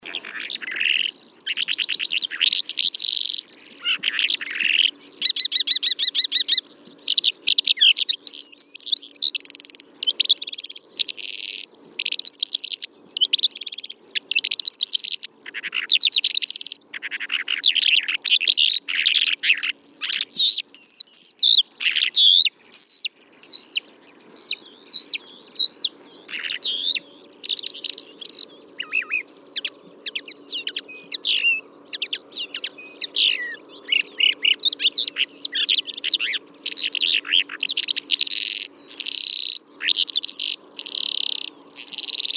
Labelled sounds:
Calandra Lark (Melanocorypha calandra)
- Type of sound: song
- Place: Timoneda d'Alfés, Lleida, Catalonia, Spain
- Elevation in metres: 190
- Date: 2014-03-02 09:13
- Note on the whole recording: Song in flight. In background more calandra lark